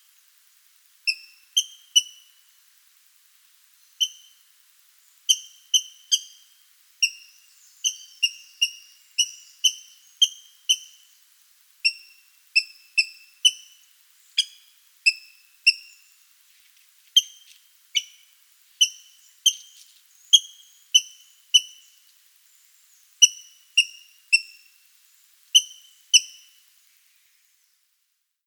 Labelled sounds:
Water Rail (Rallus aquaticus)
- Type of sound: call